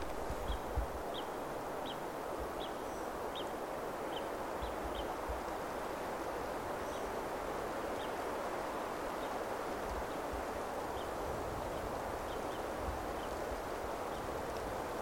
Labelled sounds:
Parrot Crossbill (Loxia pytyopsittacus)
- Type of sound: flight call
- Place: Gmina Pisz, piski, warmińsko-mazurskie, Poland
- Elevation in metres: 140
- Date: 2016-03-13 09:30